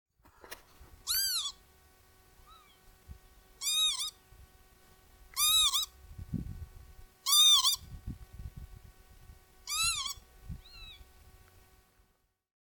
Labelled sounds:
Northern Lapwing (Vanellus vanellus)
- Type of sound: alarm call
- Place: Takkulankulma, Nousiainen, Southwest Finland, Finland
- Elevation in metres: 60
- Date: 2021-06-05 17:33